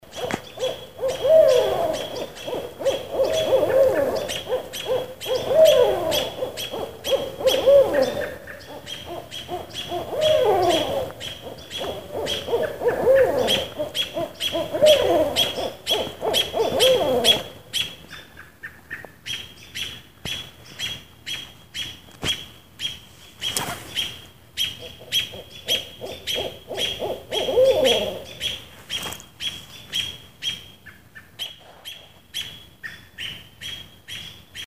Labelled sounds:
Barred Owl (Strix varia)
- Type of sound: call
- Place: Washington (near Bow), Skagit County, Washington, United States
- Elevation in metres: 40
- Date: 2017-04-28 20:00